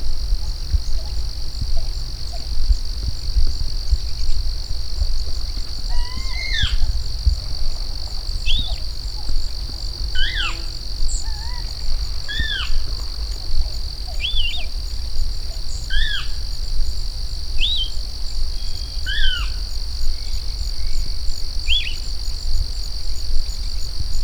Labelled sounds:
Sora (Porzana carolina)
- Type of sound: call